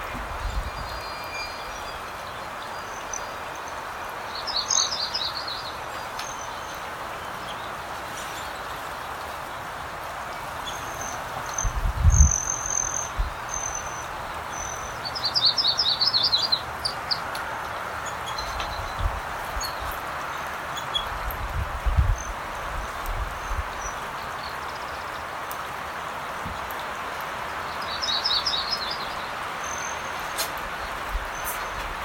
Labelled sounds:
Black-throated Grey Warbler (Setophaga nigrescens)
- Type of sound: song